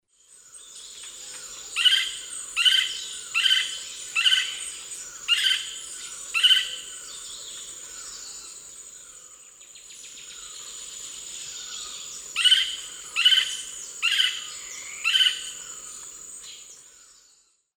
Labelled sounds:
Black-cheeked Woodpecker (Melanerpes pucherani)
- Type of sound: call
- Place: Esmeraldas: Playa de Oro, village and vicinity, Río Santiago, Ecuador
- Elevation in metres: 60
- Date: 1996-09-26
- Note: Moore et al. 2013: Bird Sounds of Ecuador DVD Pair. Interval shortened